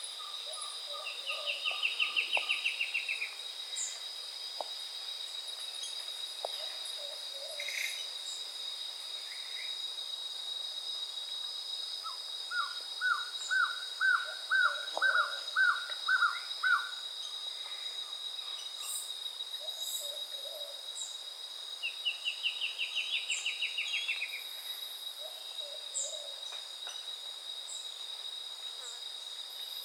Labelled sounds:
Moustached Antwren (Myrmotherula ignota)
- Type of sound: song
- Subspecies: obscura
- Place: San Jose de Payamino (near San José de Payamino), Cantón de Loreto, Orellana, Ecuador
- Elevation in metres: 340
- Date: 2023-08-29 10:30
- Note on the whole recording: 2 ind. moving together